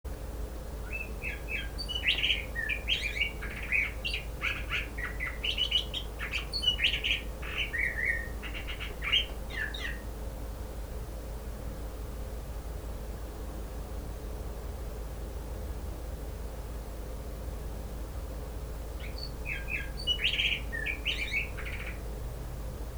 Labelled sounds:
Curve-billed Thrasher (Toxostoma curvirostre)
- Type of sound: song
- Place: Albuquerque, Bernalillo County, New Mexico, United States
- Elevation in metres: 1500
- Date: 2014-05-14 06:00
- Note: Curve-billed thrasher singing from vent pipe atop my house. For this recording I held my Remembird up to part of the pipe that extends into my house. The neighborhood is a quarter-mile from an interstate, and a block away from a busy Albuquerque street